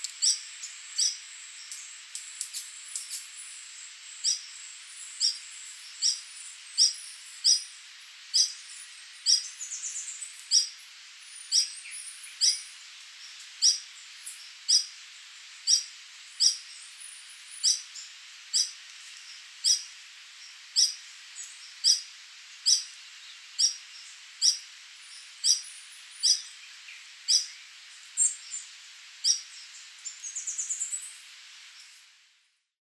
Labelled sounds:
Green Hermit (Phaethornis guy)
- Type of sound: call